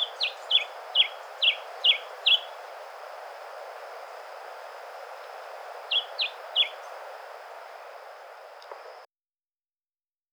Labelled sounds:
White-lined Tanager (Tachyphonus rufus)
- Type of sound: song